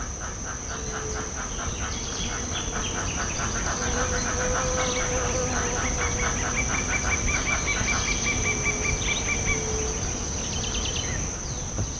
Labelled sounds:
Roadside Hawk (Rupornis magnirostris)
- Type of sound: flight call, song
- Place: Victoria, Entre Ríos, Argentina
- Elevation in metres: 10
- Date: 2020-11-25 16:30